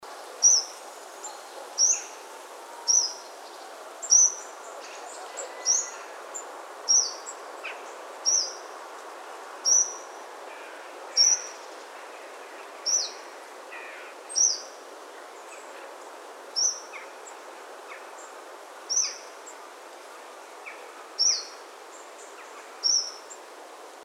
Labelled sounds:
Hume's Leaf Warbler (Phylloscopus humei)
- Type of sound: call
- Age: adult
- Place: Geldermalsen, West Betuwe, Gelderland, Netherlands
- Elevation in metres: 10
- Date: 2020-11-29 09:30